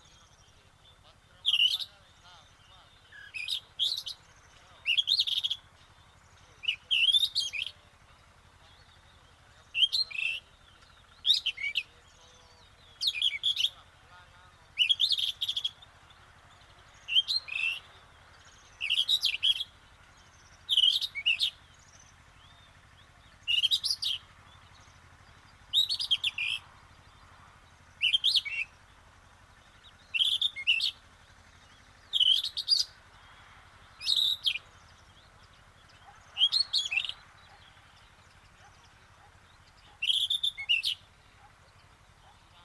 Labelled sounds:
Rufous-tailed Scrub Robin (Cercotrichas galactotes)
- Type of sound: song